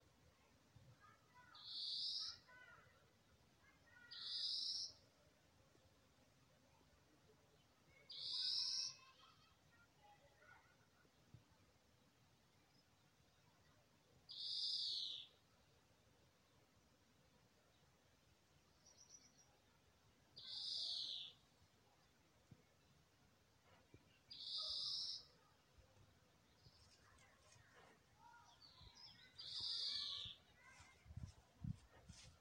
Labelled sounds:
European Greenfinch (Chloris chloris)
- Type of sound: song
- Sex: male
- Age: adult
- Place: Kupina, Općina Oprisavci, Brodsko-posavska županija, Croatia
- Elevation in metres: 80
- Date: 2021-04-01 17:00
- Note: "Tswee" song